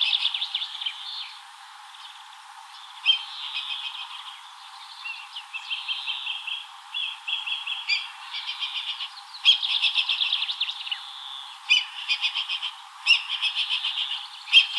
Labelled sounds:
Black Kite (Milvus migrans)
- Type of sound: alarm call